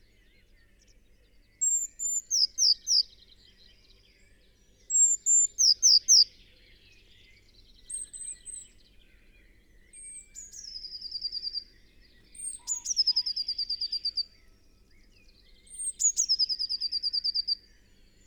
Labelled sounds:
Eurasian Blue Tit (Cyanistes caeruleus)
- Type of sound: song
- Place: Ryedale District (near Helperthorpe), North Yorkshire, England, United Kingdom
- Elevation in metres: 80
- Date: 2015-05-01 05:00